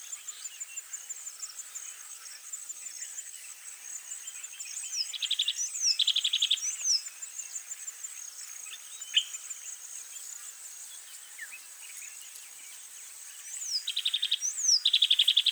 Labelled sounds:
Golden-breasted Bunting (Emberiza flaviventris)
- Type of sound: song